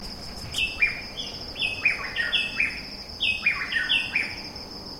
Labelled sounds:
Kikau (Foulehaio procerior)
- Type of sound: song
- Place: Pacific Harbour, Fiji
- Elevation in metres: 50
- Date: 2010-07-12